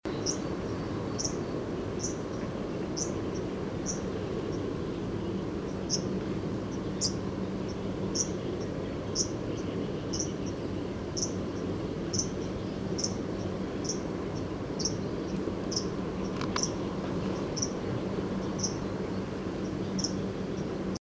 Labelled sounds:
Arctic Warbler (Phylloscopus borealis)
- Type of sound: call
- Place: Yangkou, Rudong, China
- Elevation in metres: 100
- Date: 2015-05-15 10:00